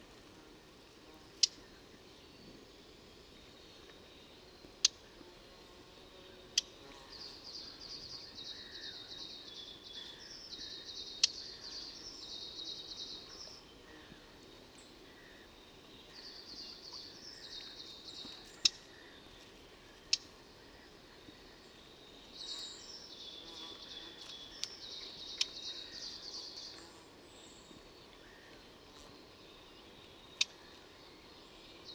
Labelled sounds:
Blyth's Reed Warbler (Acrocephalus dumetorum)
- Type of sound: call
- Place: Tähtvere Parish, Tartu maakond, Estonia
- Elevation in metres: 30
- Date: 2020-07-04 22:00